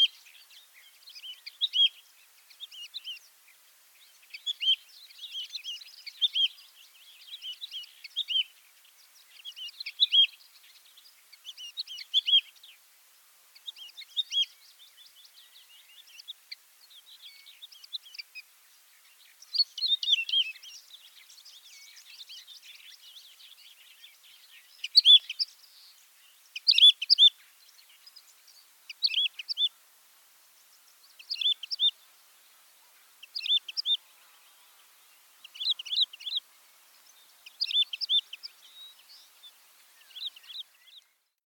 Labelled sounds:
Woodlark (Lullula arborea)